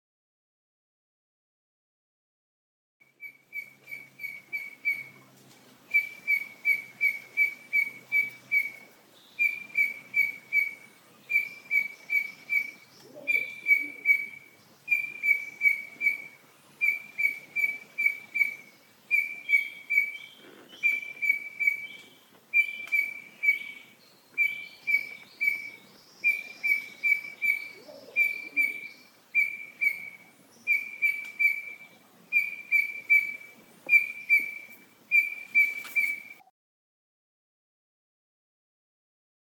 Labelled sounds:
Grey-headed Robin (Heteromyias cinereifrons)
- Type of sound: call
- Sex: male
- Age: adult
- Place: Upper Barron, Tablelands Regional, Queensland, Australia
- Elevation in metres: 950
- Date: 2022-08-07 07:00
- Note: Recording : Highpass filter at 250hrtz. Normalized at -3db. 3 second silence at start and the end of the clip. Rainforest and shaded open areas on edge of rainforest. Foraged openly in the carpark and on the lawn at picnic areas. Very active . Curious and conspicuous near human activity. Often calls for long periods while perched on a prominent vertical post like a fence pole